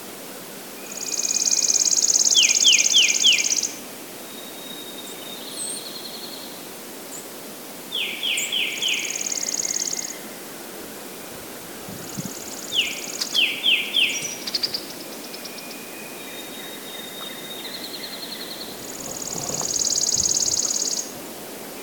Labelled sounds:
Chipping Sparrow (Spizella passerina)
- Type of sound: song
- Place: Windsor, Isle of Wight County, Virginia, United States
- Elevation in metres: 20
- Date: 2016-04-10 08:22
- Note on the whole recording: Bird was singing from under thick foliage (mostly blueberry and laurel, I think) in a loblolly pine forest here in southeastern Virginia. It was at eye level, or just below, but did not seem to be on the ground. I don't believe that it was more than five or ten yards off the road. Unfortunately, the vegetation was too thick for me to see it